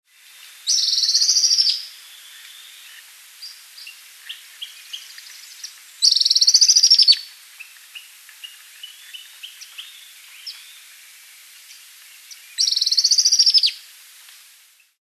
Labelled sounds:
Southern Bristle Tyrant (Pogonotriccus eximius)
- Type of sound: song
- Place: PN do Iguazu-Pozo Preto, Parana, Brazil
- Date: 1990-08-08